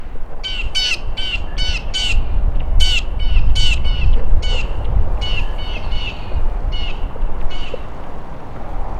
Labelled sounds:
Blue Jay (Cyanocitta cristata)
- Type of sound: call
- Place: Poudre Trail - Riverbend Ponds, Fort Collins, Larimer Cty., Colorado, United States
- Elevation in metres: 1495
- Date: 2012-04-19 10:12
- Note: typical calls. some wind, handling noise